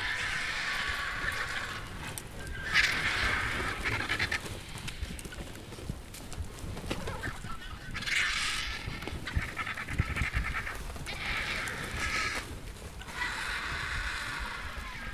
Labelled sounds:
Griffon Vulture (Gyps fulvus)
- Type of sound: call